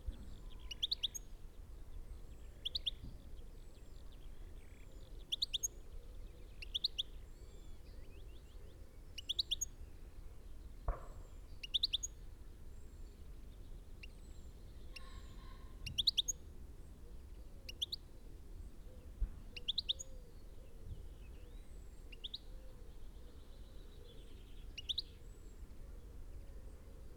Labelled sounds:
European Goldfinch (Carduelis carduelis)
- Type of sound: call